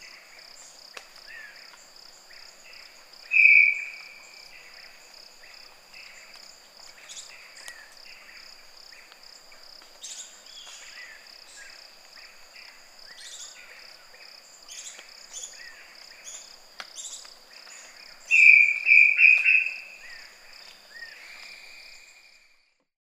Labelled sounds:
Brown Tinamou (Crypturellus obsoletus)
- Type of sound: song